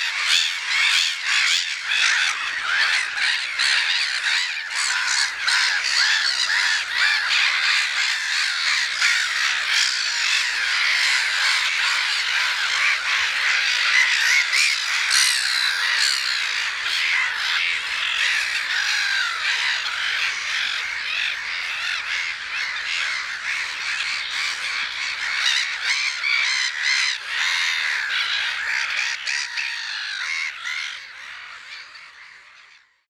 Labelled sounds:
Black-headed Gull (Chroicocephalus ridibundus)